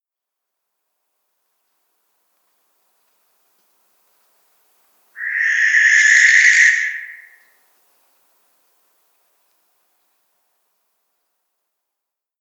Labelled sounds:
Western Barn Owl (Tyto alba)
- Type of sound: song
- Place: Arnhem, Arnhem, Gelderland, Netherlands
- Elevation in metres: 10
- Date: 2019-07-05 00:18